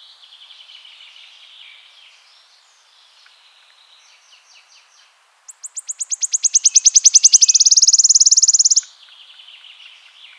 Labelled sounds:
Wood Warbler (Phylloscopus sibilatrix)
- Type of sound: song